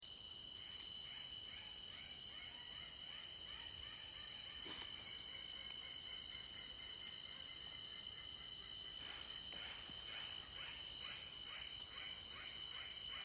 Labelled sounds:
Red-necked Crake (Rallina tricolor)
- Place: Kutini-Payamu (Iron Range) National Park (CYPAL) (near Lockhart), Cook Shire, Queensland, Australia
- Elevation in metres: 50
- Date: 2022-09-22 21:00
- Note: This was recorded at night so I was assuming it might be a nightjar but it sounds more like a Blue-winged Kookaburra to me. The call has since been IDd for me as two Red-necked Crakes